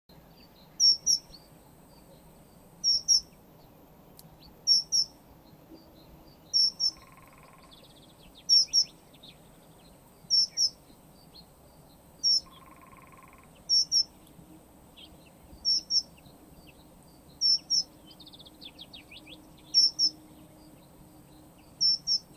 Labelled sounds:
Dunnock (Prunella modularis)
- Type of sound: call
- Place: Dahme-Spreewald (near Heidesee), Brandenburg, Germany
- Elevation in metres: 40
- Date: 2018-03-27 12:11